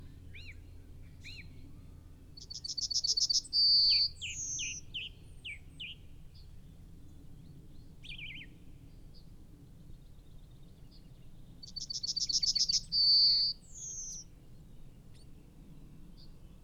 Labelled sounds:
Yellowhammer (Emberiza citrinella)
- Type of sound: song
- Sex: male
- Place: Ryedale District (near West Lutton), North Yorkshire, England, United Kingdom
- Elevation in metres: 100
- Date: 2015-03-17 07:24